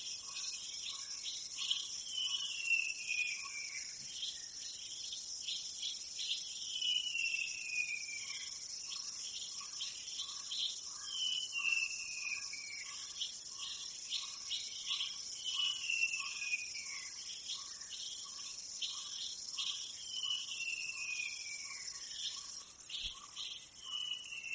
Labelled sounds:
Rufous-crowned Babbler (Malacopteron magnum)